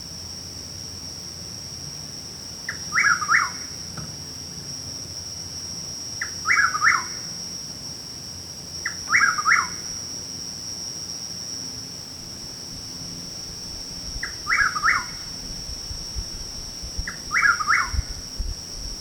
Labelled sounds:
Chuck-will's-widow (Antrostomus carolinensis)
- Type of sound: call